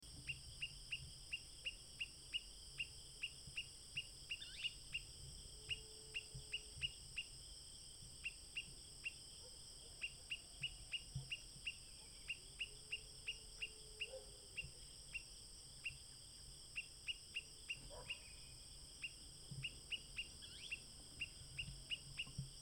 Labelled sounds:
Greater Pewee (Contopus pertinax)
- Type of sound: call
- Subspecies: pertinax
- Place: Rancho Tierra Colorada, Mexico
- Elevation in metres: 800
- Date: 2021-11-10 18:00